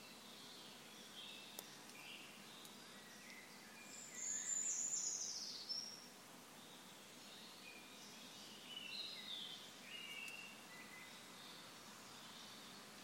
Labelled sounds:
Eurasian Treecreeper (Certhia familiaris)
- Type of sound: song